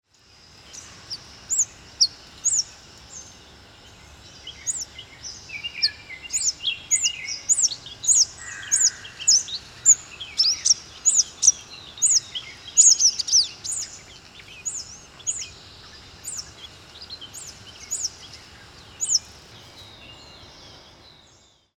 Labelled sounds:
Purple-rumped Sunbird (Leptocoma zeylonica)
- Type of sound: call
- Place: National Centre for Biological Sciences (NCBS), GKVK Campus, Karnataka, India
- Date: 2019-04-01 6:12